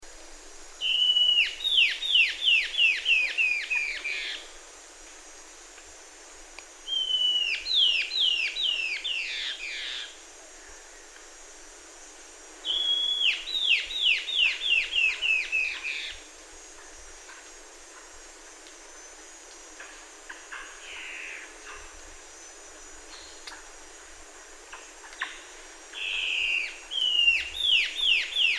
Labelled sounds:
White-breasted Antbird (Rhegmatorhina hoffmannsi)
- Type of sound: song
- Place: Colniza, Mato Grosso, Brazil
- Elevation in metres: 100
- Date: 2016-07-01 17:00